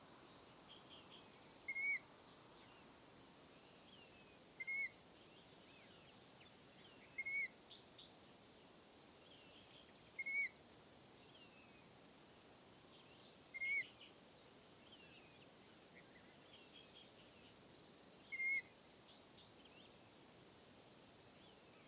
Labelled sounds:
Long-eared Owl (Asio otus)